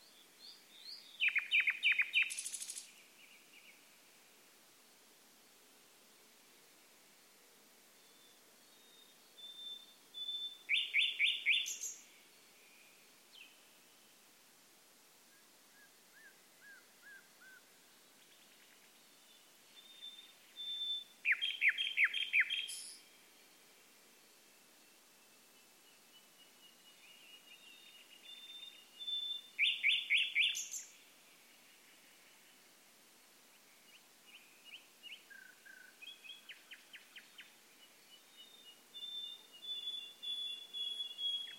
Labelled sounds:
Common Nightingale (Luscinia megarhynchos)
- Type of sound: song